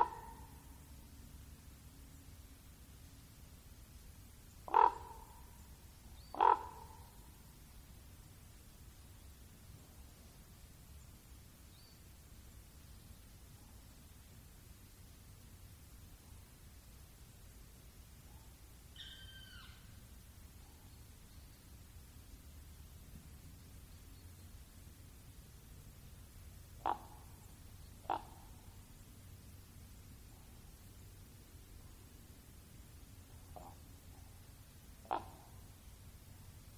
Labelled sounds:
Northern Raven (Corvus corax)
- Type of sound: call